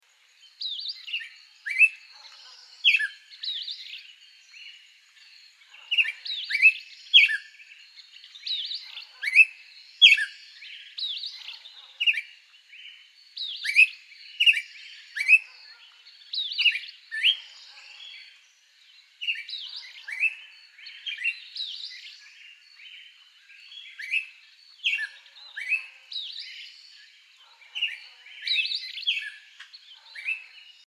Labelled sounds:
Yellow Grosbeak (Pheucticus chrysopeplus)
- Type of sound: song
- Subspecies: dilutus
- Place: Arroyo La Aduana, Álamos, Sonora, Mexico
- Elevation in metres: 500
- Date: 2019-07-23 05:08